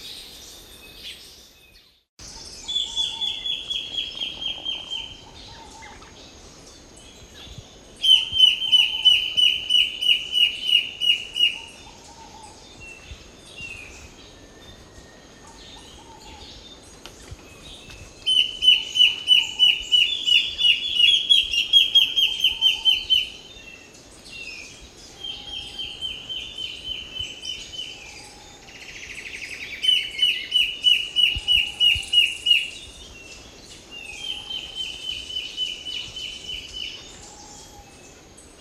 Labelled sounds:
Zeledon's Antbird (Percnostola zeledoni)